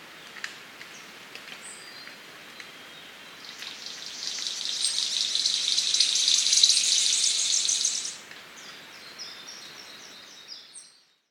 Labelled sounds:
King of Saxony Bird-of-paradise (Pteridophora alberti)